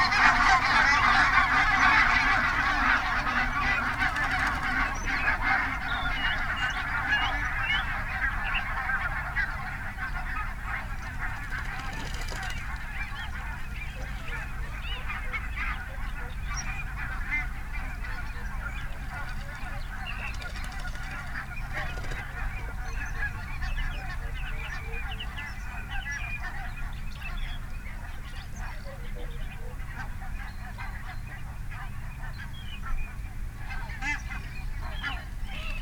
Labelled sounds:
Song Thrush (Turdus philomelos)
- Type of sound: song